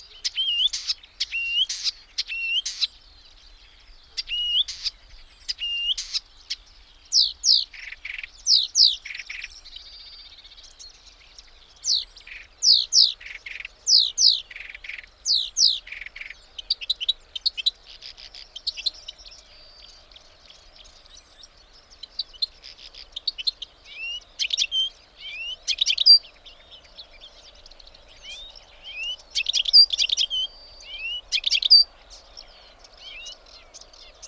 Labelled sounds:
Blyth's Reed Warbler (Acrocephalus dumetorum)
- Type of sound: song